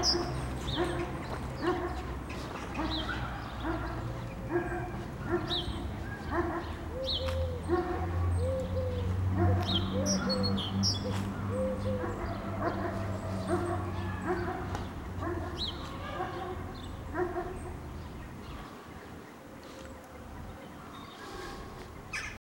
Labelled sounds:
Great Tit (Parus major)
- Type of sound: song